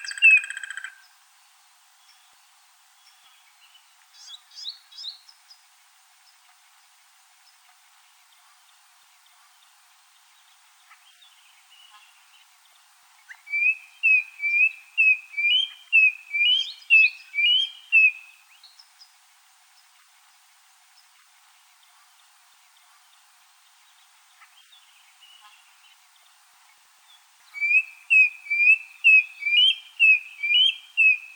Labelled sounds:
Klaas's Cuckoo (Chrysococcyx klaas)
- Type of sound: song